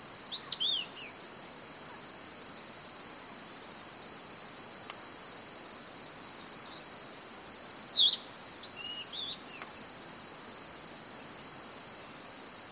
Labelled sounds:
Greenish Elaenia (Myiopagis viridicata)